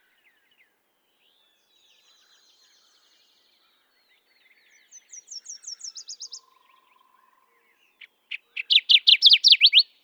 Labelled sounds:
Kirtland's Warbler (Setophaga kirtlandii)
- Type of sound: song